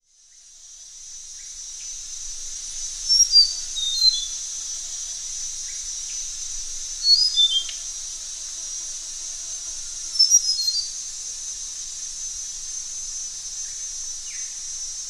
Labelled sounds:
Bornean Blue Flycatcher (Cyornis superbus)
- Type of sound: song
- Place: Danum Valley, Sabah, Borneo, Malaysia
- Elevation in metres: 300